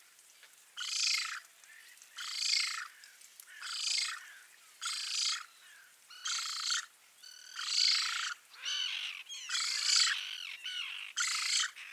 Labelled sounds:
Black-headed Gull (Chroicocephalus ridibundus)
- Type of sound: begging call
- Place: Hensies, Hainaut, Wallonie, Belgium
- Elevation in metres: 20
- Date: 2018-07-18 17:30